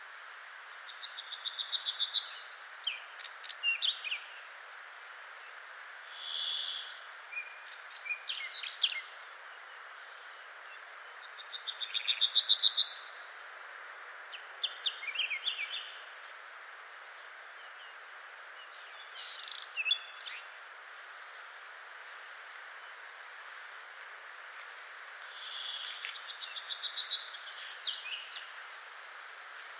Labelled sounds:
Yellowhammer (Emberiza citrinella)
- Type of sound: song
- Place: Frihetsli, Målselv, Norway
- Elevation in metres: 160
- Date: 2014-06-18 22:30
- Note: H6 Telinga stereo, Agricultural area